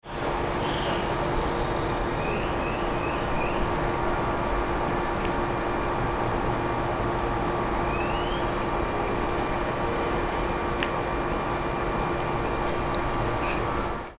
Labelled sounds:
Ferruginous Pygmy Owl (Glaucidium brasilianum)
- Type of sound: call
- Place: Quepos, Puntarenas, Costa Rica
- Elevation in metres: 0
- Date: 2015-03-11 10:30